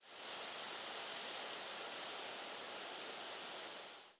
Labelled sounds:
White-throated Dipper (Cinclus cinclus)
- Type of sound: flight call
- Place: Fatmomakke, Vilhelmina Municipality, Västerbottens län, Sweden
- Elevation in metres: 550
- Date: 2020-02-13 14:00